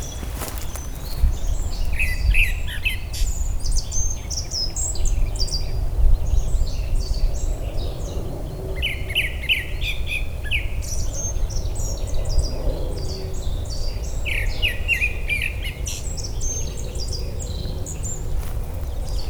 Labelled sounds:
Grey-backed Thrush (Turdus hortulorum)
- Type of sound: song